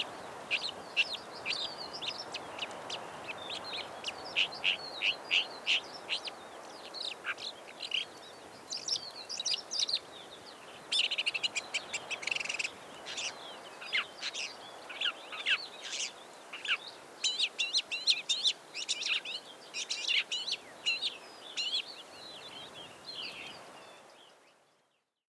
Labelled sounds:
Isabelline Shrike (Lanius isabellinus)
- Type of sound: song